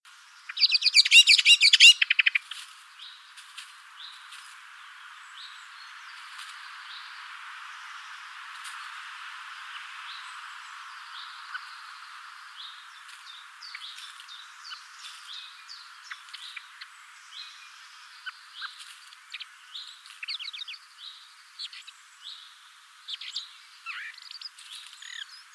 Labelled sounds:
Common Blackbird (Turdus merula)
- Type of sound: alarm call, subsong
- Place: Heide-Ruesdorf, Dithmarschen, Schleswig-Holstein, Germany
- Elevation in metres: 7
- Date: 2011-04-10
- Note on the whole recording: in my garden. Subsong and calls from the bottom of an evergreen shrub while searching for food in leaves